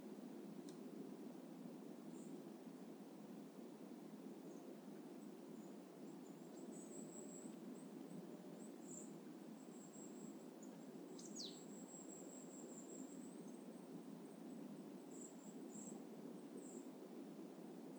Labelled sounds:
Marsh Tit (Poecile palustris)
- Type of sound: call